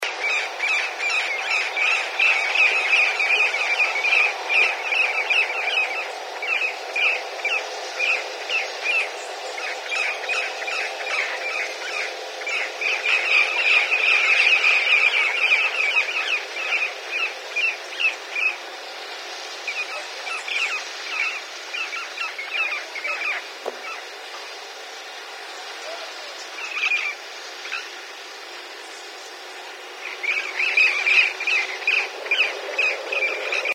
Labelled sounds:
Yellow-faced Parrot (Alipiopsitta xanthops)
- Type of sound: call
- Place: Bom Jardim de Goiás, GO, Brazil
- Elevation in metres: 440
- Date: 2008-03-06 15:47